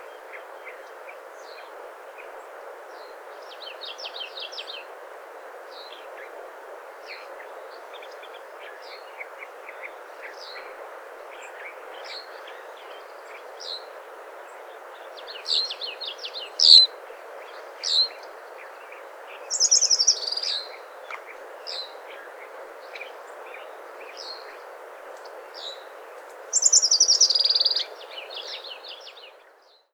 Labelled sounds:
Orange-crowned Warbler (Leiothlypis celata)
- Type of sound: song